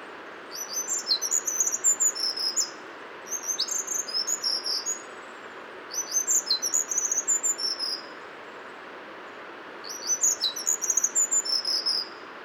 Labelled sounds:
Plumbeous Water Redstart (Phoenicurus fuliginosus)
- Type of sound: song